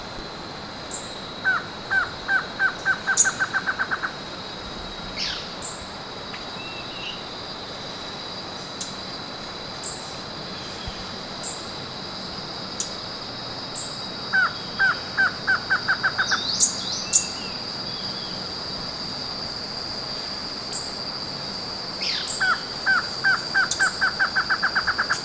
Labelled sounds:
Northern Slaty Antshrike (Thamnophilus punctatus)
- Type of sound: song
- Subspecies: interpositus
- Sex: male
- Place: Bosques de Bavaria, Villavicencio, Meta, Colombia
- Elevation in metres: 650
- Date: 2017-01-20 10:30
- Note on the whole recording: Male answerd aggressive after a short imatation